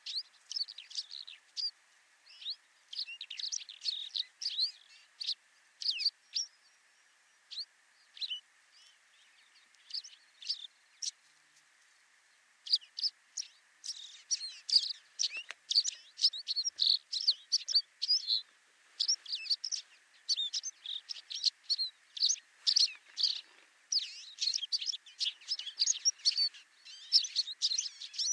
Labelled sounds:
Rufous-necked Snowfinch (Pyrgilauda ruficollis)
- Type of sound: song